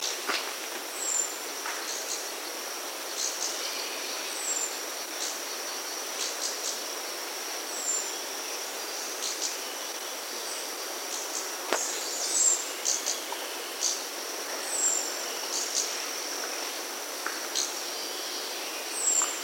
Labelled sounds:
Black-banded Flycatcher (Ficedula timorensis)
- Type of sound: call
- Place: Melihara, near Los Palos, East Timor
- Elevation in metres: 430
- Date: 2005-05-14